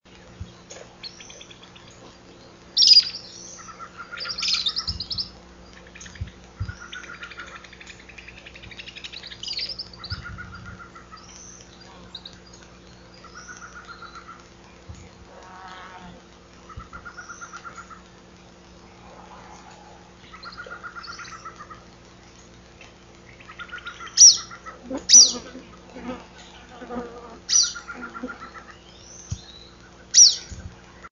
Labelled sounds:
Social Flycatcher (Myiozetetes similis)
- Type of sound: call, song
- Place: Barbalha, Chapado do Araripe, south of Ceará State., Brazil
- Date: 2004-11-03